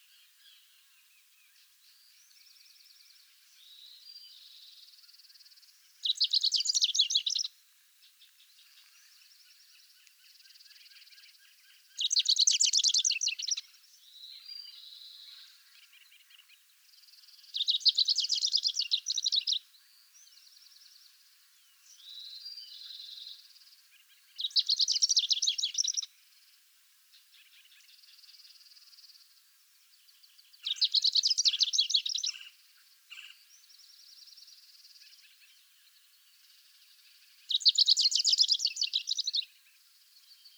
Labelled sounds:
Rufous-crowned Sparrow (Aimophila ruficeps)
- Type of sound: song